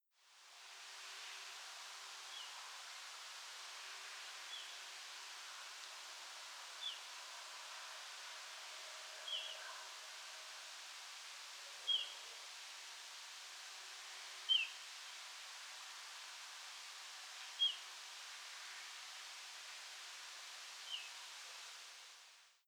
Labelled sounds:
Little Ringed Plover (Charadrius dubius)
- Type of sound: nocturnal flight call
- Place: Middelfart, Denmark
- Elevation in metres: 10
- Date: 2020-04-11 01:23